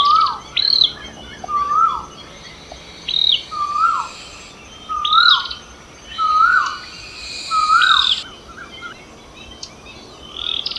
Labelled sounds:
Dark-necked Tailorbird (Orthotomus atrogularis)